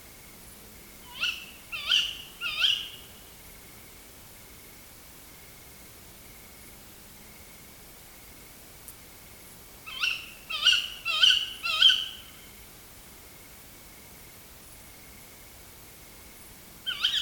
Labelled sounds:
Tawny Owl (Strix aluco)
- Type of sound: call
- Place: Arrondissement de Lons-le-Saunier (near L'Étoile), Jura, Bourgogne-Franche-Comté, France
- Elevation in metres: 280
- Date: 2021-09-02 01:00